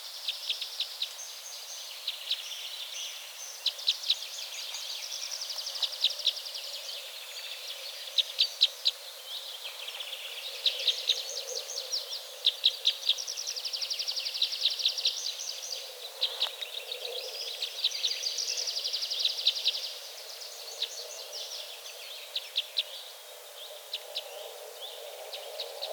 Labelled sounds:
Red Crossbill (Loxia curvirostra)
- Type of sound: call
- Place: Saint-Léger-en-Yvelines, Yvelines, Île-de-France, France
- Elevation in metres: 170
- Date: 2013-04-28 12:30
- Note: Low filtered